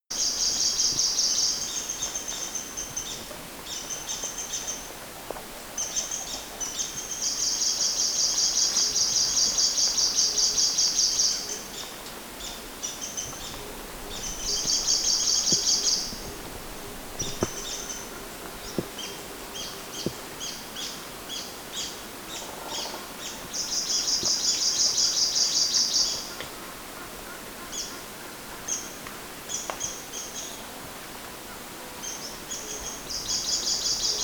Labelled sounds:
Chapin's Apalis (Apalis chapini)
- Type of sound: song
- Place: Nyamigado camp (and day trips from here), Mafwemiro forest, Mpwapwa, Dodoma Region, Tanzania
- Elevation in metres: 1990
- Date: 2019-06-15 09:50